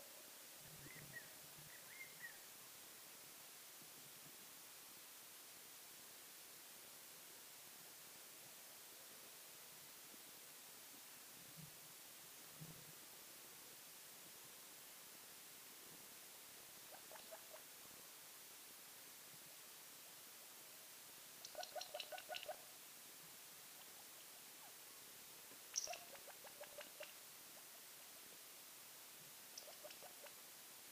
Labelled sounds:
California Quail (Callipepla californica)